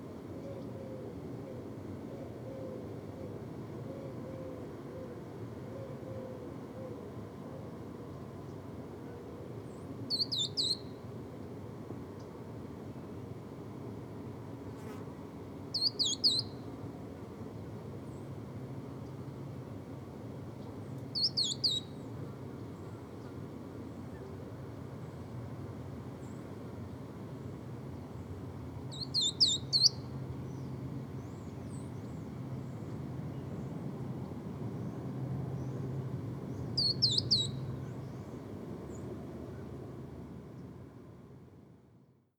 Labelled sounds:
Verdin (Auriparus flaviceps)